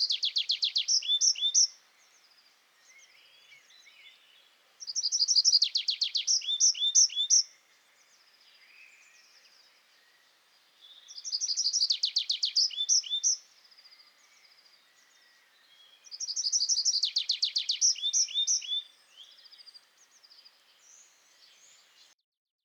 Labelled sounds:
Tree Pipit (Anthus trivialis)